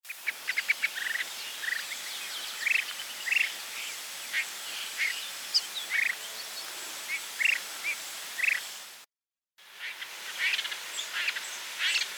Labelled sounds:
Sharp-tailed Grass Tyrant (Culicivora caudacuta)
- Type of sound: call, various different calls
- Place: Parque Nacional Serra da Canastra, São Roque de Minas, MG, Brazil
- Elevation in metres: 1350
- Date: 2002-10-30 15:20